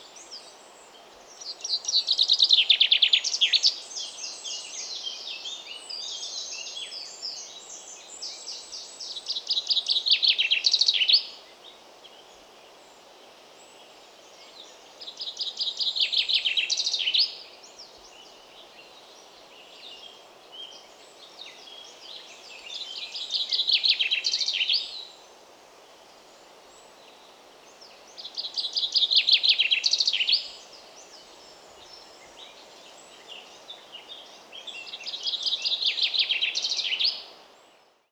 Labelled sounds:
Common Chaffinch (Fringilla coelebs)
- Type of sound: song